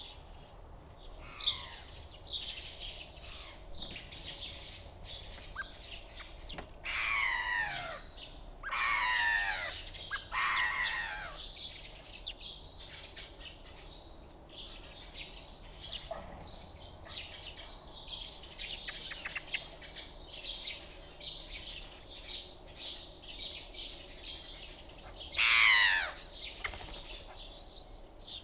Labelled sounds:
Common Blackbird (Turdus merula)
- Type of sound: alarm call
- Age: adult
- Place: Faaborg, Faaborg-Midtfyn Municipality, Region of Southern Denmark, Denmark
- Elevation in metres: 30
- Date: 2023-01-24 09:00